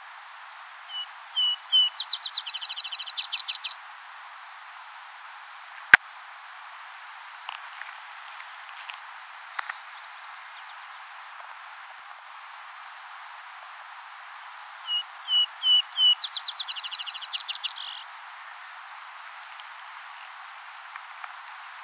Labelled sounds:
Vesper Sparrow (Pooecetes gramineus)
- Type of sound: song